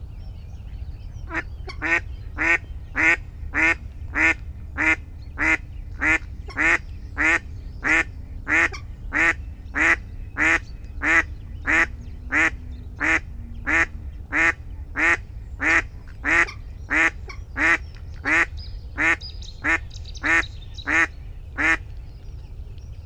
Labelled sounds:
Mallard (Anas platyrhynchos)
- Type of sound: alarm call
- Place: Embouchure du Taret - National Nature Reserve Beauguillot (near Sainte-Marie-du-Mont), Manche, Normandy, France
- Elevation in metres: 0
- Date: 2024-03-06 08:44